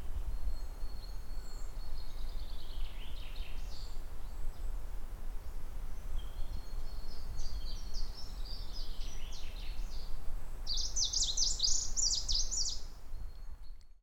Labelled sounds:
Green Warbler (Phylloscopus nitidus)
- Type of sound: song